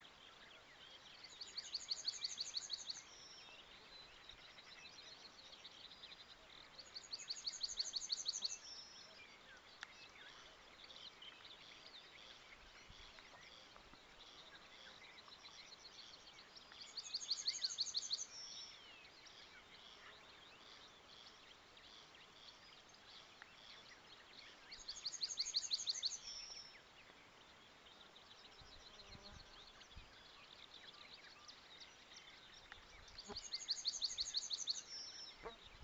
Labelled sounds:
Yellowhammer (Emberiza citrinella)
- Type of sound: song
- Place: Poretskiy rayon, Chuvashia, Russian Federation
- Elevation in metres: 150
- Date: 2013-06-09 07:30